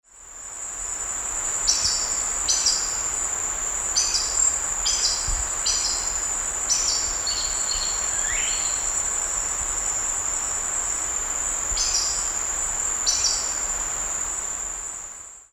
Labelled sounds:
Stripe-billed Aracari (Pteroglossus sanguineus)
- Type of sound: call
- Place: Esmeraldas: Gualpi de Ónzole, Río Ónzole, Ecuador